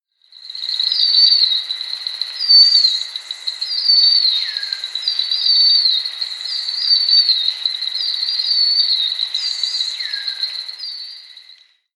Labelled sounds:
Band-winged Nightjar (Systellura longirostris)
- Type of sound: song
- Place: Reserva Rio Blanco, Aguas de Manizales, Manizales, Colombia
- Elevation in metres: 2600
- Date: 2017-11-29 18:05
- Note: High & low-pass filtered